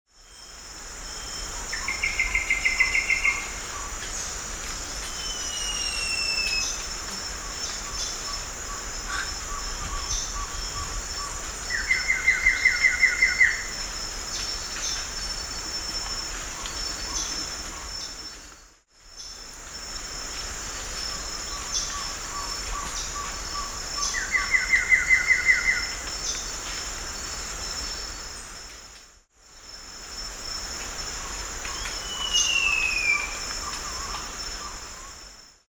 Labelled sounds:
Scarlet-rumped Cacique (Cacicus microrhynchus)
- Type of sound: song
- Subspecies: pacificus
- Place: Esmeraldas: Corriente Grande, Salto del Bravo, Río Bravo, Ecuador
- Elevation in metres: 300
- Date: 2001-05-27